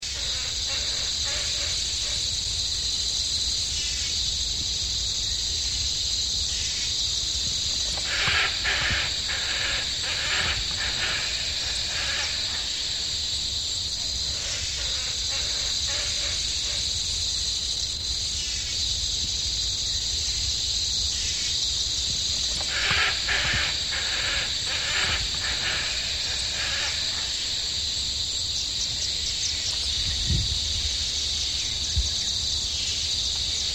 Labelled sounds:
Black Hornbill (Anthracoceros malayanus)
- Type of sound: call, song
- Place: Borneo Rainforest Lodge, Danum Valley, Sabah, Borneo, Malaysia
- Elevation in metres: 150
- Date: 1996-12-24 09:30